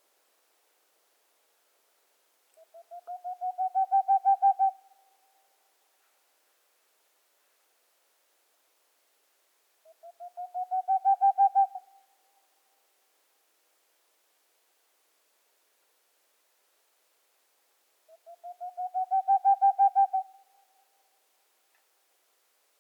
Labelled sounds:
Boreal Owl (Aegolius funereus)
- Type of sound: song